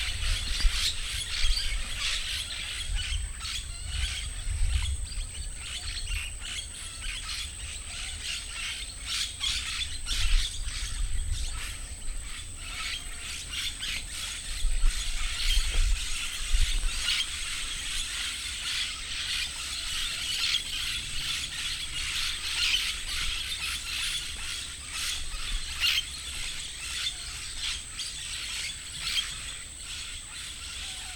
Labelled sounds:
Blue-headed Parrot (Pionus menstruus)
- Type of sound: song